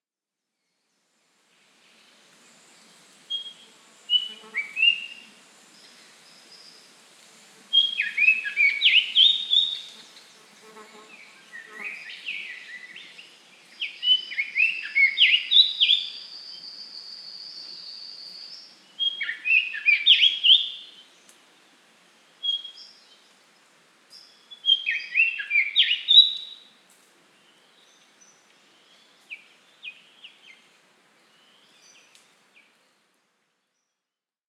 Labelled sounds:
Grey Whistler (Pachycephala simplex)
- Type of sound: song
- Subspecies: peninsulae
- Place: Koah, Queensland, Australia
- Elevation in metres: 420
- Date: 2013-11-14 09:30